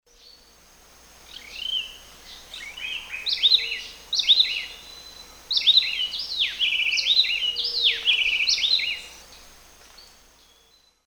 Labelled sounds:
Speckle-breasted Wren (Pheugopedius sclateri)
- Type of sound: call, duet
- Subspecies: paucimaculatus
- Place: Los Ríos: Jauneche, Ecuador
- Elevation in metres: 70